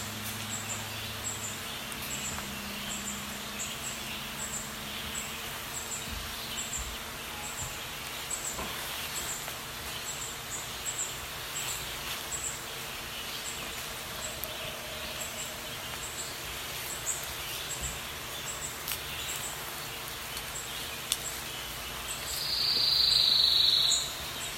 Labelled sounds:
Pine Warbler (Setophaga pinus)
- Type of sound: song